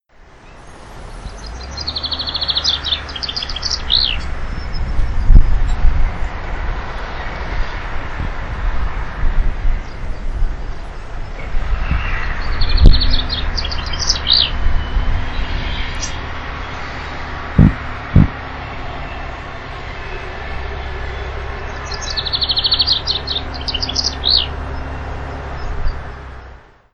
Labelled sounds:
Common Chaffinch (Fringilla coelebs)
- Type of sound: song
- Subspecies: coelebs
- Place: Gmina Niepołomice (near Niepołomice), Powiat wielicki, małopolskie, Poland
- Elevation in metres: 190
- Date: 2020-04-14 18:00